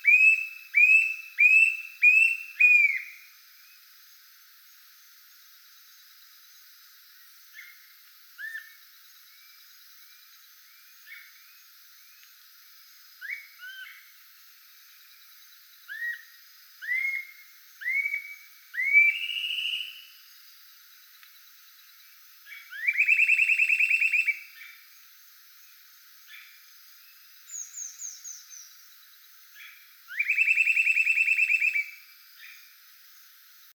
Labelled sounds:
Grey-hooded Attila (Attila rufus)
- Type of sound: song